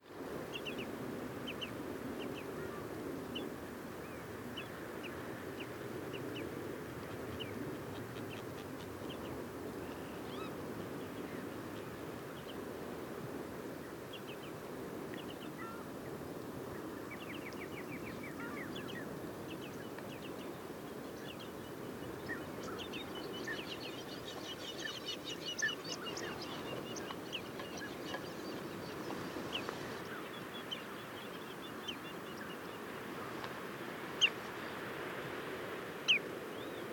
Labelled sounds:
Lesser Yellowlegs (Tringa flavipes)
- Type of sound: call
- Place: Tacumshin Lake (East End), County Wexford, Ireland
- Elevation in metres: 0
- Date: 2022-04-19 17:00